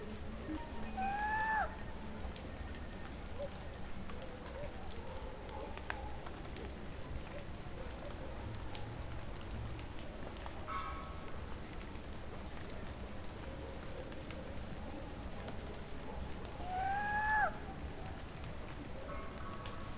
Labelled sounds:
Black-banded Owl (Strix huhula)
- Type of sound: call
- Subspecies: albomarginata
- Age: adult
- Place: Parque Municipal Montanhas de Teresópolis, Rio de Janeiro, Brazil
- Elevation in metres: 1100
- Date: 2020-02-23 21:00